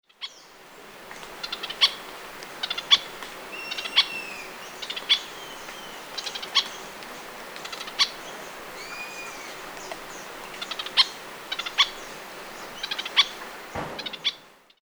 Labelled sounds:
Rufous-capped Spinetail (Synallaxis ruficapilla)
- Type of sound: canto
- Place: Mata dos Caetés, Vargem Alta-ES, Espírito Santo, Brazil
- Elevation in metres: 940
- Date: 2017-07-12 06:40